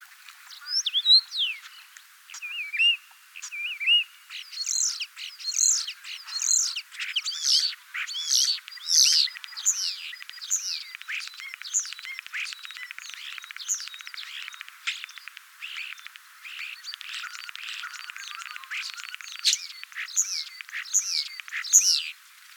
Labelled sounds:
Common Starling (Sturnus vulgaris)
- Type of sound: song
- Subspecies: vulgaris
- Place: Goniądz, Mońki County, Podlaskie, Poland
- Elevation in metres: 110
- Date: 2013-04-24 19:07
- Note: note the near-perfect imitation of the song of Common Rosefinch in the first motive of the recording, otherwise typical song. This imitation was quite common amongst the local starlings, even several weeks before the arrival of the imitated species in the area